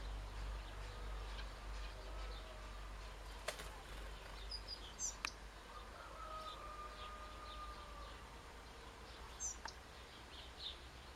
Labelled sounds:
Spotted Flycatcher (Muscicapa striata)
- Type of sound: song